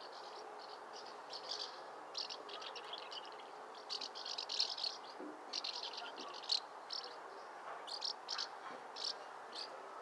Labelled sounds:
Common House Martin (Delichon urbicum)
- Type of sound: flight call